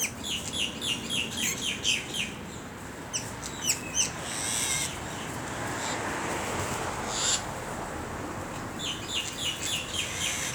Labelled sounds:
Australian White Ibis (Threskiornis molucca)
- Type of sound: call